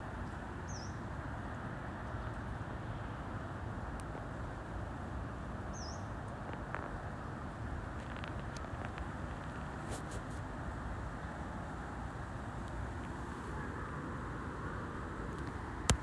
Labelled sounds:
Yellow-browed Warbler (Phylloscopus inornatus)
- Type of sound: call
- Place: Böblingen (near Herrenberg), Stuttgart, Baden-Württemberg, Germany
- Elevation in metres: 460
- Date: 2022-10-10 16:30